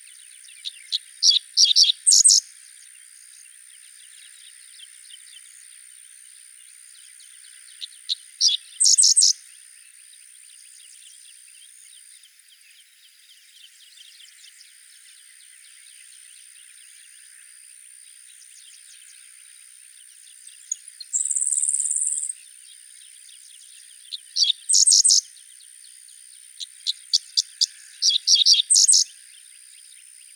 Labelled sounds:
Dickcissel (Spiza americana)
- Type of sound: song
- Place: Austin, Travis, Texas, United States
- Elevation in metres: 130
- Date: 2013-04-27 15:02
- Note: Recorded from car. Dickcissel seen, on barb-wire fence ~ 35' away, facing away. Dickcissel song, high pass filter stepped from 2000 Hz to 1300 Hz